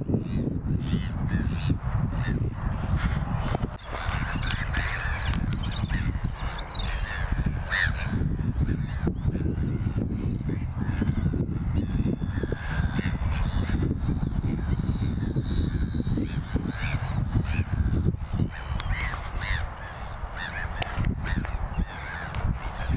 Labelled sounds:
Grey-headed Gull (Chroicocephalus cirrocephalus)
- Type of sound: call